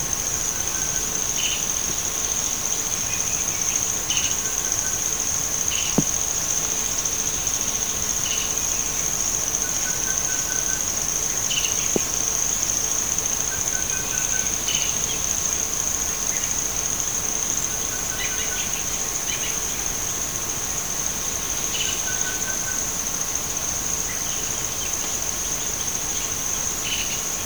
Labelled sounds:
Yellow-streaked Greenbul (Phyllastrephus flavostriatus)
- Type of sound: call